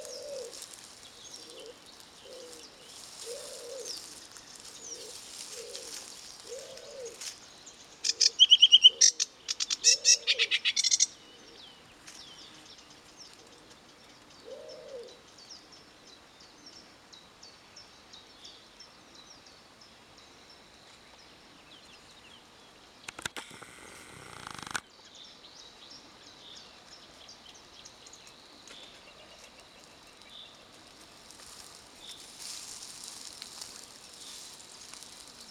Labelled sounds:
Common Wood Pigeon (Columba palumbus)
- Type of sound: subsong